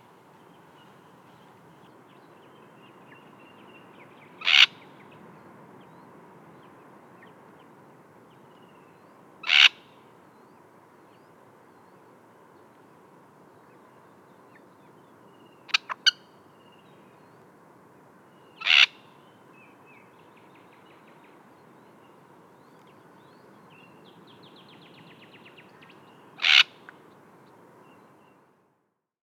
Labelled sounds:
Western Wattlebird (Anthochaera lunulata)
- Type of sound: call